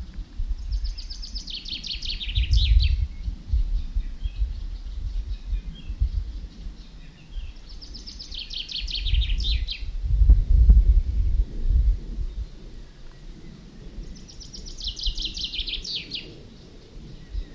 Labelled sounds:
Common Chaffinch (Fringilla coelebs)
- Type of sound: song